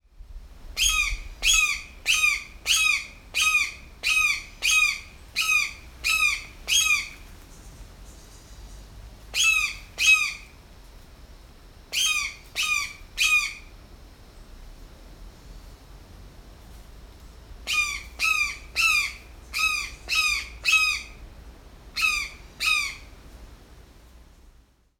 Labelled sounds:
Brown Jay (Psilorhinus morio)
- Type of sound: call
- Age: adult
- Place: Valle Escondido Preserve, Puntarenas Province, Costa Rica
- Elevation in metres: 1300
- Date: 2021-11-26 11:48
- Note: Group of monkeys had just gone through their habitat and the jays were still fussing